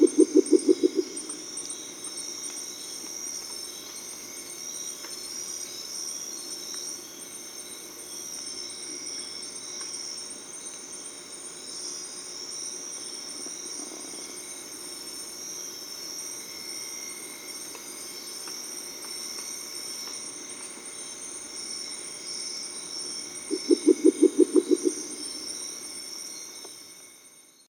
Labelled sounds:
Spectacled Owl (Pulsatrix perspicillata)
- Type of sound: song